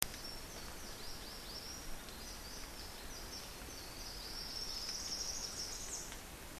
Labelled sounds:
Golden-fronted Whitestart (Myioborus ornatus)
- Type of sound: song
- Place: La Aurora, Galan, Yariguies, Santander, Colombia
- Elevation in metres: 2700